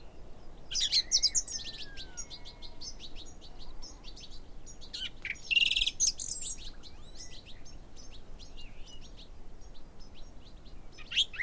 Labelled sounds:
Song Thrush (Turdus philomelos)
- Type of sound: song